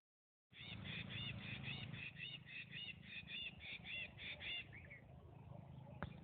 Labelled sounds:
Large Grey Babbler (Argya malcolmi)
- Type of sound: call
- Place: Tonk, Rajasthan, India
- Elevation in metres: 340
- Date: 2017-03-09 07:00
- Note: A large group was foraging while one was atop a tree calling